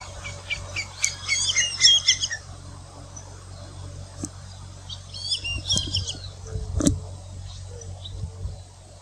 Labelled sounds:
Black-bellied Whistling Duck (Dendrocygna autumnalis)
- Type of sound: song
- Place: Salto Grande, Uruguay
- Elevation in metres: 50
- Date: 2017-11-01 09:30